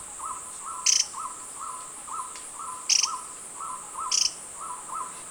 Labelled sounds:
Slaty-bellied Tesia (Tesia olivea)
- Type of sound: call
- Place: Doi Inthanon National Park, KM 37.5, Thailand
- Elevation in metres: 1700
- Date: 2014-03-04 10:30
- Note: Two birds on forest floor and in low branches along bank above forest trail, opposite the 1665m (37,5km) marker